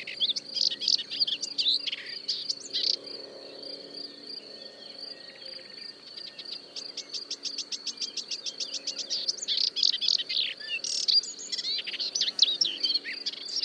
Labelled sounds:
Melodious Warbler (Hippolais polyglotta)
- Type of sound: song